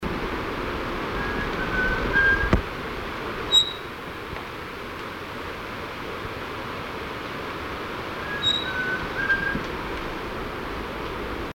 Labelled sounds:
Chestnut-crowned Antpitta (Grallaria ruficapilla)
- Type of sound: song
- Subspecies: ruficapilla
- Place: Sucumbíos: Quebrada Las Ollas, Ecuador
- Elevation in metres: 2150
- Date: 1991-09-19